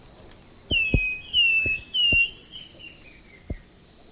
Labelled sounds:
Recurve-billed Bushbird (Clytoctantes alixii)
- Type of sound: song
- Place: Ocaña, Agua de la Virgen, Cerro de la virgen, Norte de Santander, Colombia
- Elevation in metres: 1600
- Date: 2005-07-30 5:56
- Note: Macho